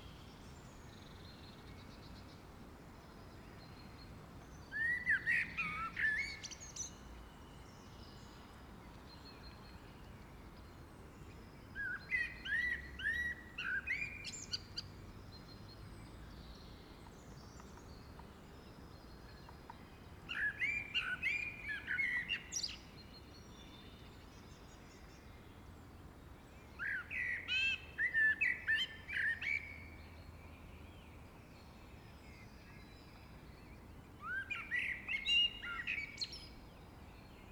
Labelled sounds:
Common Blackbird (Turdus merula)
- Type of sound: song